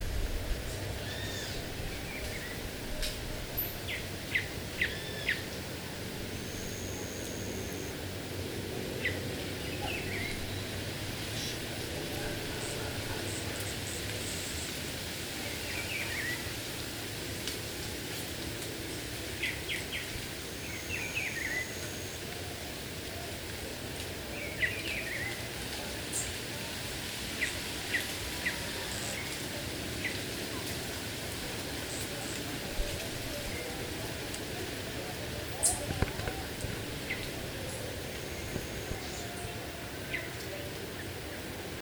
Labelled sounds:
Southern White-fringed Antwren (Formicivora grisea)
- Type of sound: call
- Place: Fortaleza, Fortaleza, Ceará, Brazil
- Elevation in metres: 20
- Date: 2012-01-22 09:40